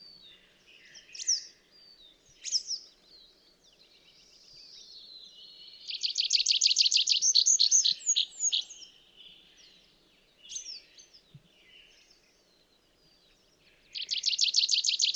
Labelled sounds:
Tree Pipit (Anthus trivialis)
- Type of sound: song